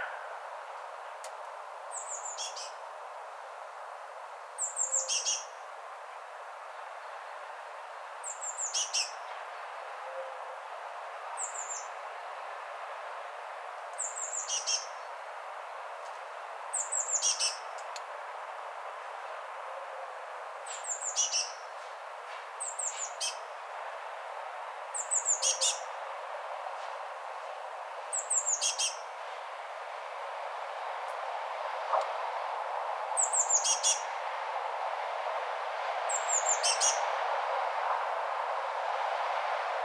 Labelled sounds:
Eurasian Blue Tit (Cyanistes caeruleus)
- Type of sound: call